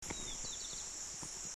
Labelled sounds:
Golden-faced Tyrannulet (Zimmerius chrysops)
- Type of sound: song
- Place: Santa Cecilia, Serrania de San Lucas, Colombia
- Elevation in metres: 1550
- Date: 2010-01-07 15:00
- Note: Bird not seen, singing in secondary growth along stream, outside forest. Former mystery 1496